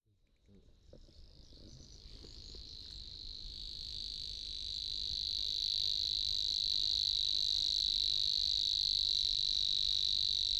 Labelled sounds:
Savi's Warbler (Locustella luscinioides)
- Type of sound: song
- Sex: male
- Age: adult
- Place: Uckermark (near Schwedt), Gatow, Fiddichower Polder, Brandenburg, Germany
- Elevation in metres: 0
- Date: 2023-06-18 05:26